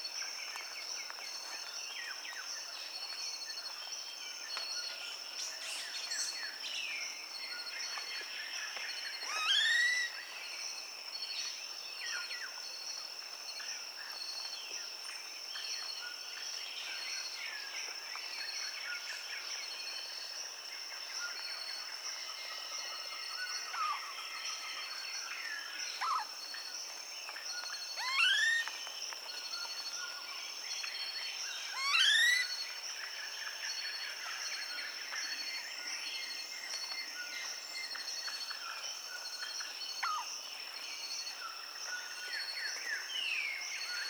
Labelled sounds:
Black-faced Cotinga (Conioptilon mcilhennyi)
- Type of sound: song
- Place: Portillo, S of Iberia, Madre de Dios, Peru
- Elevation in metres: 300
- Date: 2011-11-18 05:30